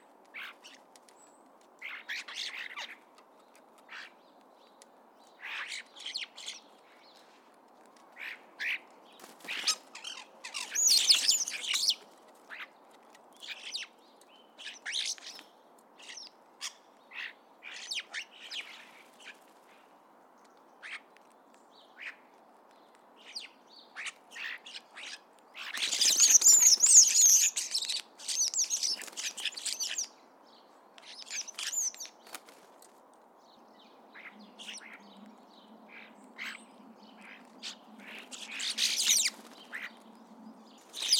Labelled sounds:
Common Starling (Sturnus vulgaris)
- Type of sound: call